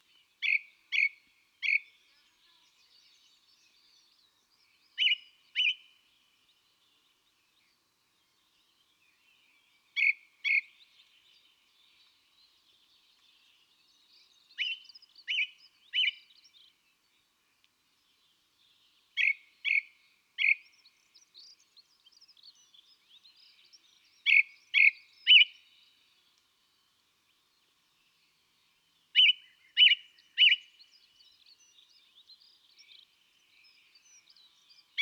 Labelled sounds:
Ring Ouzel (Turdus torquatus)
- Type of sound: song
- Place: Parc naturel régional du Vercors (near Lans-en-Vercors), Isere, Auvergne-Rhône-Alpes, France
- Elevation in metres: 1700
- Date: 2022-05-26 07:00